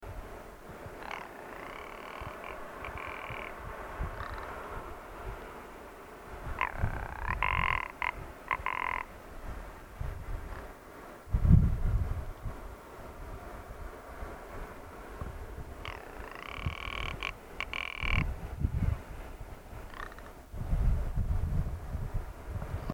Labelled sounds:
Rock Ptarmigan (Lagopus muta)
- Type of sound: song
- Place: Vågan, Lofoten, Norway
- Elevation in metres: 500
- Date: 2010-06-24 13:00